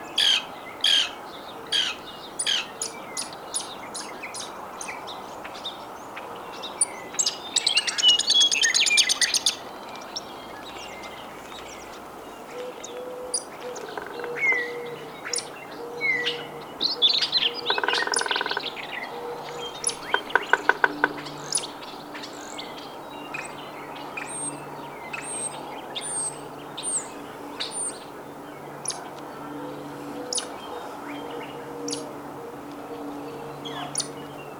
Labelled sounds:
Lewis's Woodpecker (Melanerpes lewis)
- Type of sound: call